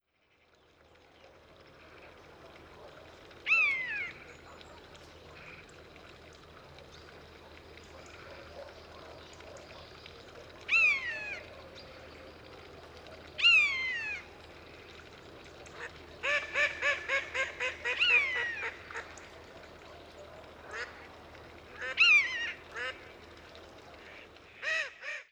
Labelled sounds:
Common Buzzard (Buteo buteo)
- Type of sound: call, flight call
- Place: Escalona (near Novés), Toledo, Castile-La Mancha, Spain
- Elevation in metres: 550
- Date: 2023-01-07 10:30